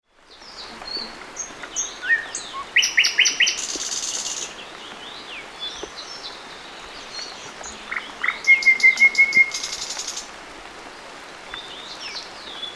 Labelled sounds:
Thrush Nightingale (Luscinia luscinia)
- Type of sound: song
- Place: Oskemen, Ulbinskiy Valley, Kazakhstan
- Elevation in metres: 517
- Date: 2013-06-27 10:00